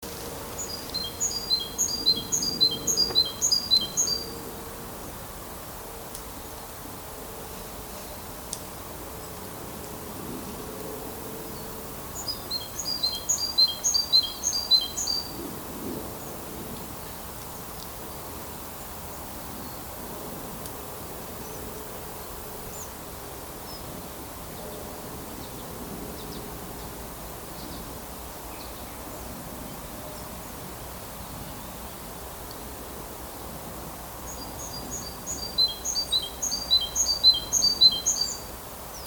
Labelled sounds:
Great Tit (Parus major)
- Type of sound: song
- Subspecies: newtoni
- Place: Chobham, Surrey, United Kingdom
- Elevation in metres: 28